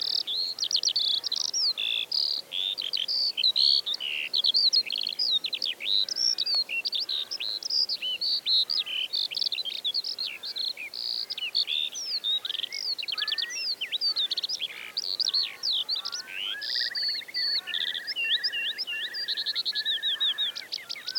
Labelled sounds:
Eurasian Skylark (Alauda arvensis)
- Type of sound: song
- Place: Kalmthout, Antwerpen, Vlaanderen, Belgium
- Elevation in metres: 20
- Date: 2020-04-06 00:00